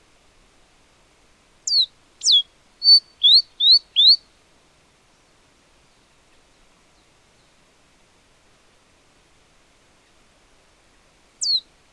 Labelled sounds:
White-rimmed Brushfinch (Atlapetes leucopis)
- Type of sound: song